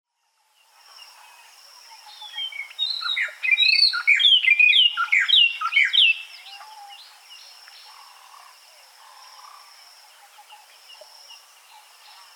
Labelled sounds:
White-browed Robin-Chat (Cossypha heuglini)
- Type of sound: song
- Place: Lake Mburo National Park, Kiruhura, Western Region, Uganda
- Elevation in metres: 1300
- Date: 2015-02-22 17:58
- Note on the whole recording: Same individual as in XC227360. Habitat: accacia savanna